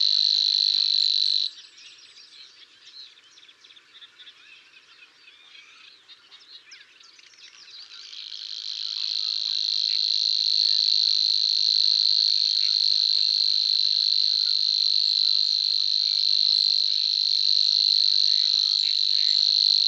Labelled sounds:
Savi's Warbler (Locustella luscinioides)
- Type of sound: song